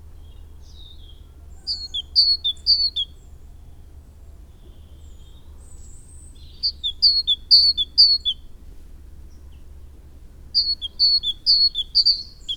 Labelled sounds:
Great Tit (Parus major)
- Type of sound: call